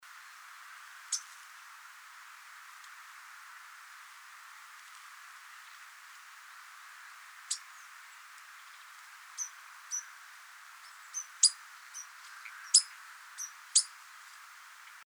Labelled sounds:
Cetti's Warbler (Cettia cetti)
- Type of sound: call
- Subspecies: cetti
- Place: Linden, Cuijk, North Brabant, Netherlands
- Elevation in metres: 10
- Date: 2020-11-28 10:00